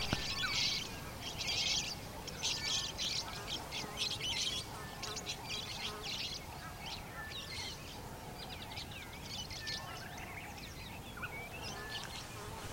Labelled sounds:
Fischer's Lovebird (Agapornis fischeri)
- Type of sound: song
- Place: Rift Valley Resort, Lake Naivasha, Kenya
- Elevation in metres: 2100
- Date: 2014-12-09 07:30
- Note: Very common with flocks of up to 30 on the gold course